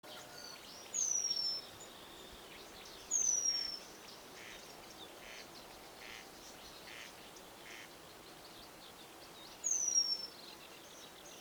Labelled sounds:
Eurasian Penduline Tit (Remiz pendulinus)
- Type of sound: call-song
- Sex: male
- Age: adult
- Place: Soldybaevo, Kozlovskiy Rayon, Chuvashia Republic, Russian Federation
- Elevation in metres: 50
- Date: 2023-06-09 10:30